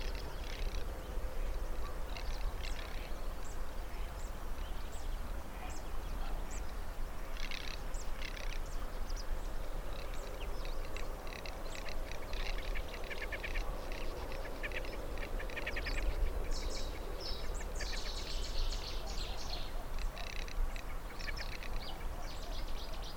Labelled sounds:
Garganey (Spatula querquedula)
- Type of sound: call